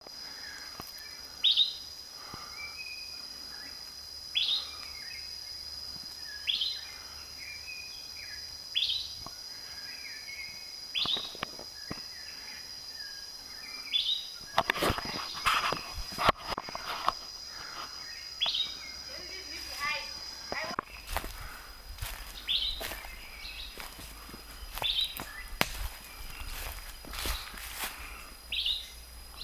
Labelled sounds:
Sombre Greenbul (Andropadus importunus)
- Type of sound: call
- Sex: male
- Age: adult
- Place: Woodbush area, Tzaneen, Limpopo, South Africa
- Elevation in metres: 1500
- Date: 2021-12-02 09:30